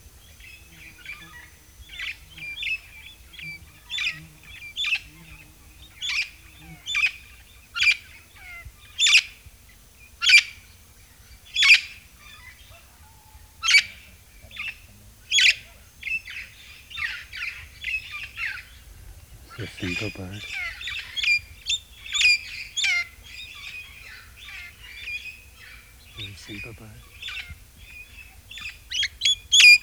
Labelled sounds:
Red-lored Amazon (Amazona autumnalis)
- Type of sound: call